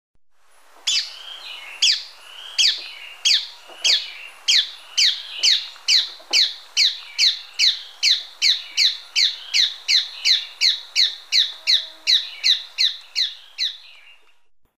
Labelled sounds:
Spillmann's Tapaculo (Scytalopus spillmanni)
- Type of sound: song
- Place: Pichincha: Tandayapa ridge 3 km SSW Tandayapa, Ecuador
- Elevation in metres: 2300
- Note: Moore et al. 2013: Bird Sounds of Ecuador DVD Presumed female in response to nearby male song